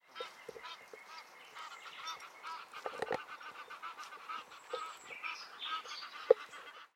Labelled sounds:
Egyptian Goose (Alopochen aegyptiaca)
- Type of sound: call, flight call
- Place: Arles, Bouches-du-Rhône, Provence-Alpes-Côte d'Azur, France
- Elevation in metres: 0
- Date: 2020-04-24 07:30